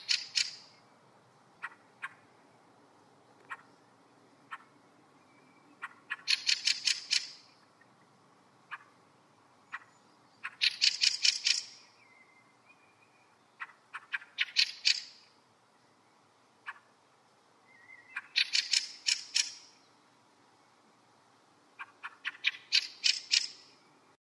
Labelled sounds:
Fieldfare (Turdus pilaris)
- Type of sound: call